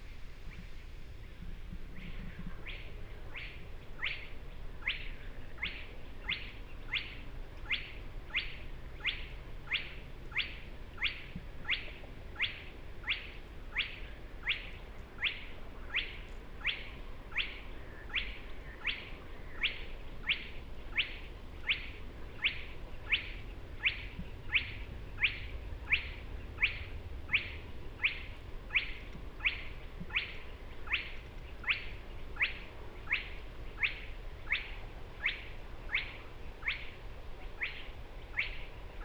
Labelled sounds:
Spotted Crake (Porzana porzana)
- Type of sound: song
- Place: Arrondissement Leuven (near Scherpenheuvel-Zichem), Vlaams-Brabant, Vlaams Gewest, Belgium
- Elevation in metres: 20
- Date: 2023-05-16 22:30